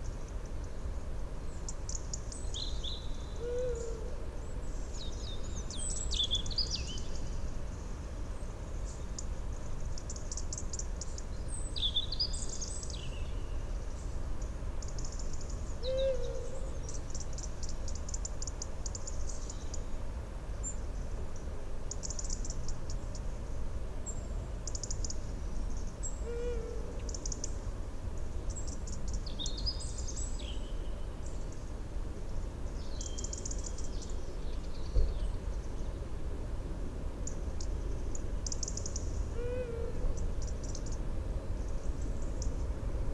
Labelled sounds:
Eurasian Eagle-Owl (Bubo bubo)
- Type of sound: song